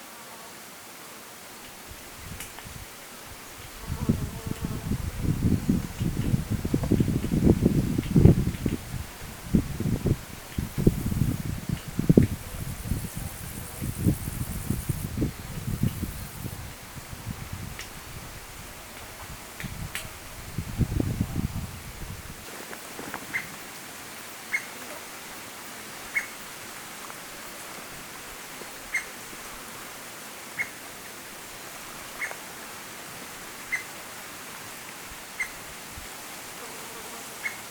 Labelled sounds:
White-backed Woodpecker (Dendrocopos leucotos)